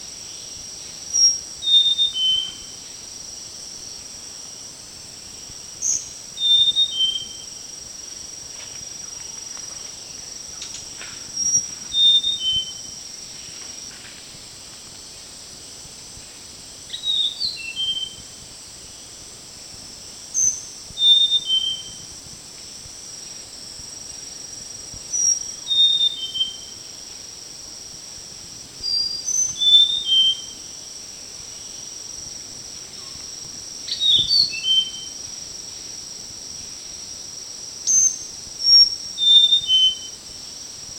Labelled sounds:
Grey-chested Jungle Flycatcher (Cyornis umbratilis)
- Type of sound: song
- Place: Peninsular Malaysia (near Simpang Pertang), Negeri Sembilan, Malaysia
- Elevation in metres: 130
- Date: 1984-08-01 17:45
- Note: One in lower storey, in old, selectively logged forest